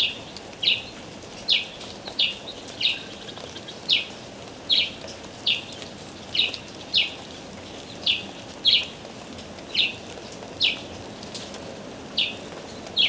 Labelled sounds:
Southern Grey-headed Sparrow (Passer diffusus)
- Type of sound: call